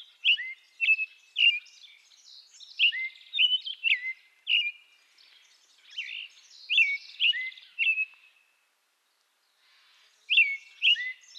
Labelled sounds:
American Robin (Turdus migratorius)
- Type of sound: song